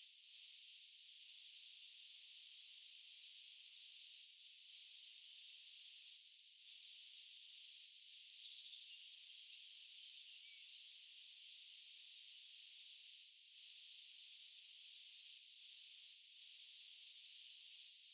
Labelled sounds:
European Robin (Erithacus rubecula)
- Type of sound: call